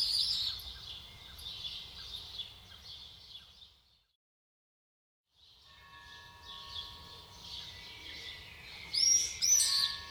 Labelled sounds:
Pallid Swift (Apus pallidus)